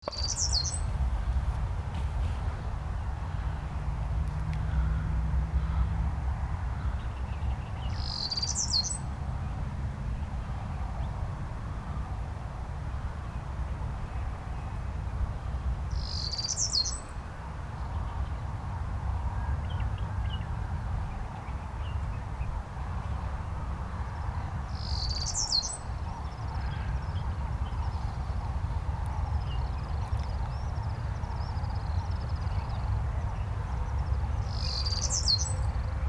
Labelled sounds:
Cinnamon-breasted Bunting (Emberiza tahapisi)
- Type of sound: call
- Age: adult
- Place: Oliewenhuis, Bloemfontein, Free State, South Africa
- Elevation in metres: 1500
- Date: 2020-03-25 06:30